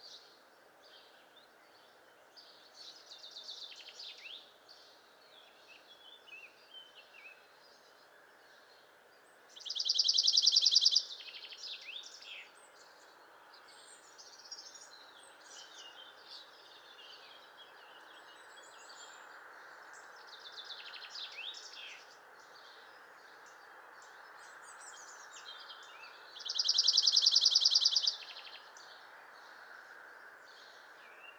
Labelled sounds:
Cirl Bunting (Emberiza cirlus)